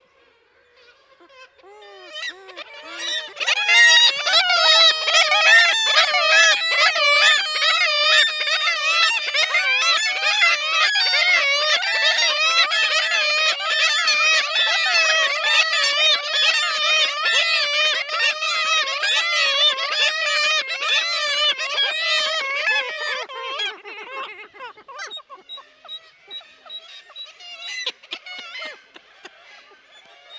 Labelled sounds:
Black-legged Kittiwake (Rissa tridactyla)
- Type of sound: call
- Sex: female, male
- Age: adult
- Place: Northumberland, England, United Kingdom
- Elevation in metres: 10
- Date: 2001-07-02 08:30
- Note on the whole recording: several pairs close greeting calls, mic on ledge